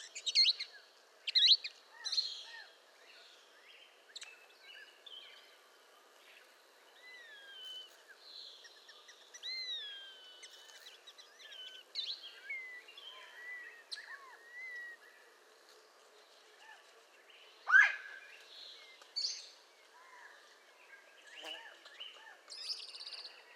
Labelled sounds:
Thick-billed Kingbird (Tyrannus crassirostris)
- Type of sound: call